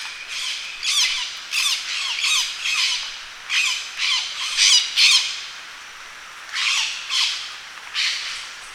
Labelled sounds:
Bronze-winged Parrot (Pionus chalcopterus)
- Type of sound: call
- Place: Reserva Mangaloma, Pichincha, Ecuador
- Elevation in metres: 800
- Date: 2010-12-28
- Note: Flyby flock calling